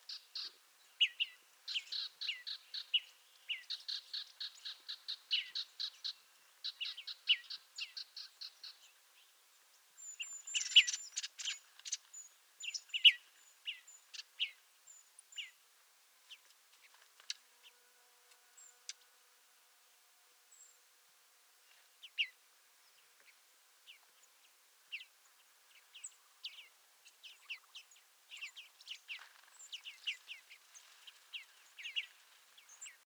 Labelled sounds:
Western Bluebird (Sialia mexicana)
- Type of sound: call